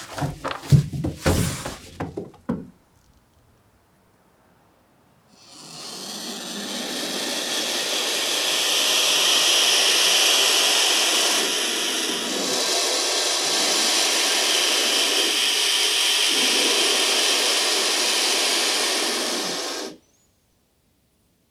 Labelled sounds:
Turkey Vulture (Cathartes aura)
- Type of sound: call